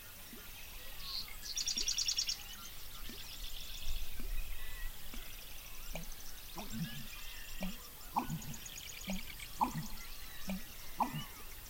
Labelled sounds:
American Bittern (Botaurus lentiginosus)
- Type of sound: pump-er-lunk